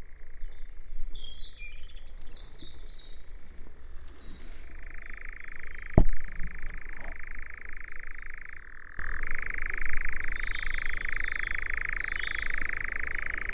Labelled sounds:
European Nightjar (Caprimulgus europaeus)
- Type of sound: song